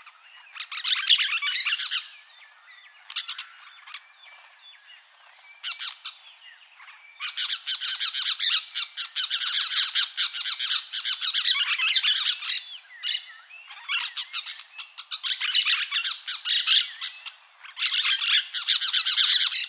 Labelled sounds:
Grey-cheeked Parakeet (Brotogeris pyrrhoptera)
- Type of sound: call